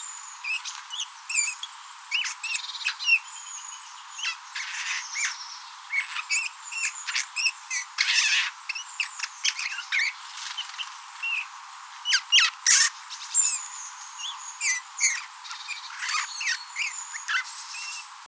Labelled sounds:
Eurasian Bullfinch (Pyrrhula pyrrhula)
- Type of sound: song